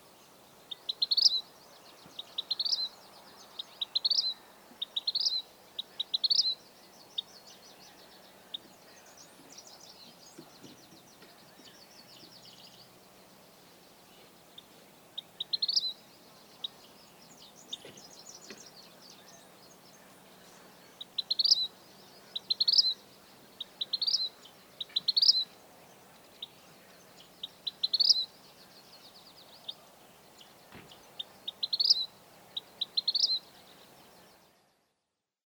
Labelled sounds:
Vermilion Flycatcher (Pyrocephalus obscurus)
- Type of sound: song